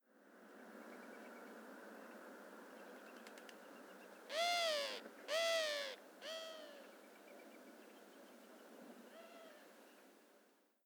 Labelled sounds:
Eurasian Collared Dove (Streptopelia decaocto)
- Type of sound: flight call
- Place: Tychy Hetmańska (near Tychy), Tychy, śląskie, Poland
- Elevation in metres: 260
- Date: 2021-03-20 06:13
- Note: Urban area, high pass filter 250 Hz 48 dB, ZOOM H1n